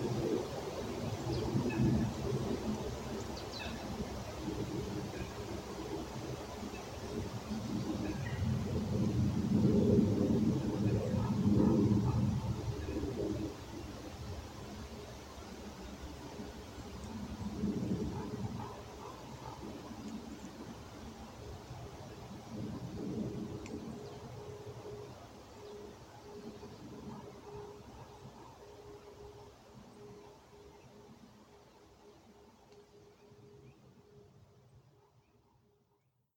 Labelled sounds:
Northern Goshawk (Accipiter gentilis)